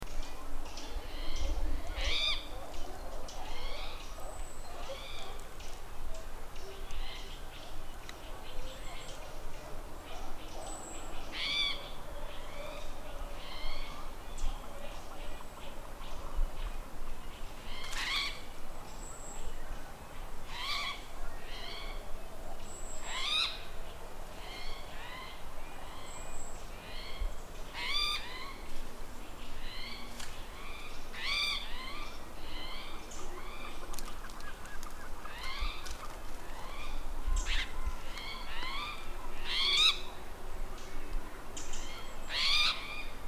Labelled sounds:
Spotted Towhee (Pipilo maculatus)
- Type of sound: call
- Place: Rocky Point Bird Observatory, Metchosin, Vancouver Island, BC, Canada
- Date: 2012-10-01 07:09